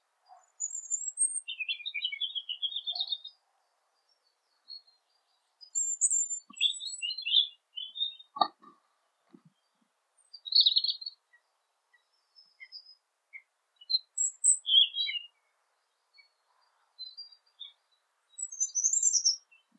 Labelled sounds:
European Robin (Erithacus rubecula)
- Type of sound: song